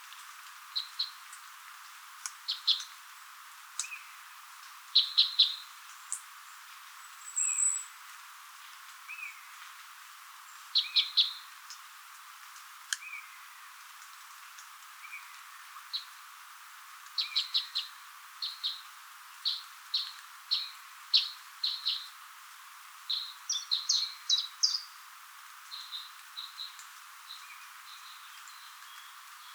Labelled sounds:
Red Crossbill (Loxia curvirostra)
- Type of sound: call